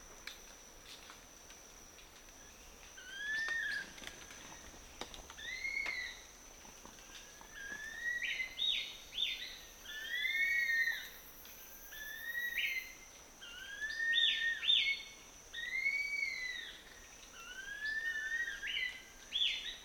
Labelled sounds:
Rufous-tailed Flatbill (Ramphotrigon ruficauda)
- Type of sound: call, duet, song, subsong
- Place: road to Piso Firme, San Ignacio, José Miguel de Velasco, Santa Cruz Department, Bolivia
- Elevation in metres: 220
- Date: 2021-05-20 08:03